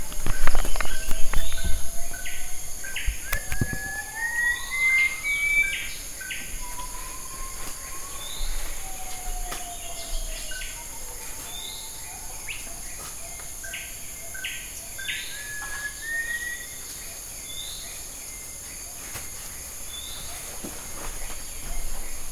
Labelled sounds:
Sooty-capped Babbler (Malacopteron affine)
- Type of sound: song
- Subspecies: affine
- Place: Taman Negara National Park, Malaysia
- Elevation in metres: 220
- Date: 2019-05-31 07:30
- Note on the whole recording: Bird remained hidden